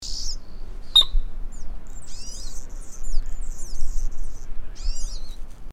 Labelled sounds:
Anna's Hummingbird (Calypte anna)
- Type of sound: Recorded on a Marantz PMD661 recorder using a Sennheiser ME66 microphone. playback-used:no
- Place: Anderson Hill, Oak Bay, Vancouver Island, BC, Canada
- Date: 2013-04-22 09:30